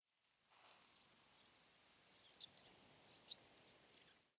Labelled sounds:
Purple Sandpiper (Calidris maritima)
- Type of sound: flight call
- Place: Sagres, Vila do Bispo, Faro, Portugal
- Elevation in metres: 0
- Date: 2020-12-09 10:00